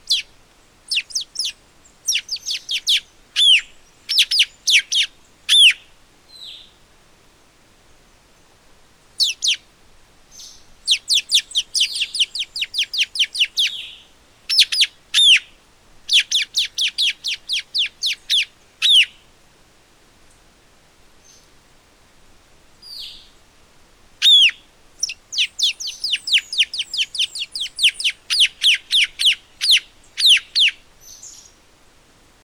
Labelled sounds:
White-capped Tanager (Sericossypha albocristata)
- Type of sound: call